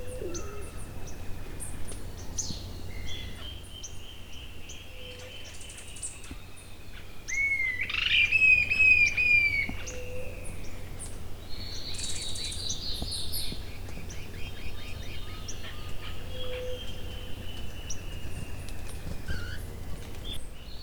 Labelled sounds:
Dusky-tailed Flatbill (Ramphotrigon fuscicauda)
- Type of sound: song